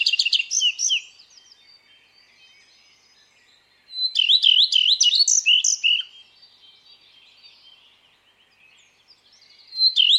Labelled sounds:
Common Redstart (Phoenicurus phoenicurus)